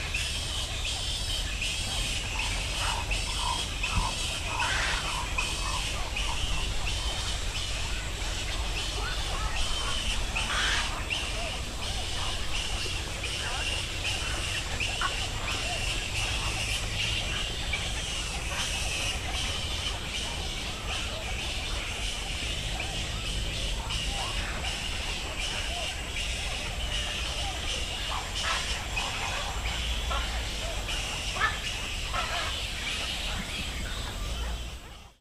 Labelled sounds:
Indian Flying Fox (Pteropus medius)
- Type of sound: social call